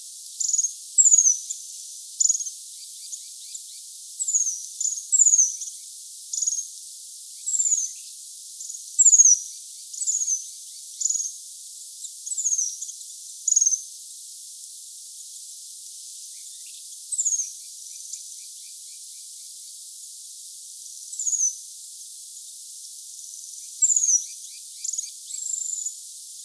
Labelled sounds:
Black-faced Warbler (Abroscopus schisticeps)
- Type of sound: call
- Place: North slope Mandala Pass, India
- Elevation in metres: 2500
- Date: 2024-02-17 15:00